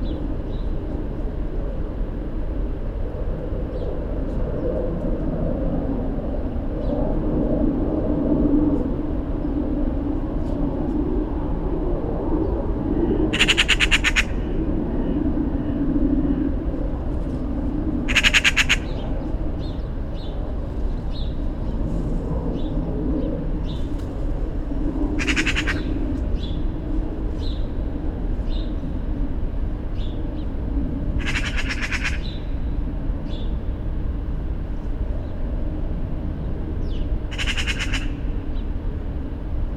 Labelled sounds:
Eurasian Magpie (Pica pica)
- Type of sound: call